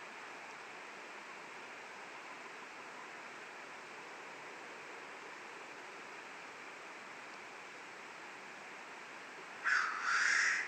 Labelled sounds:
Black Grouse (Lyrurus tetrix)
- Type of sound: song